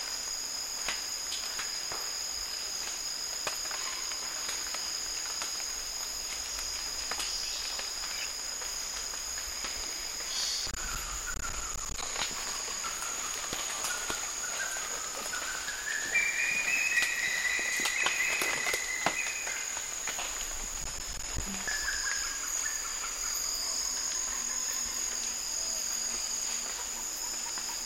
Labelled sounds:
Dusky Megapode (Megapodius freycinet)
- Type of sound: alarm call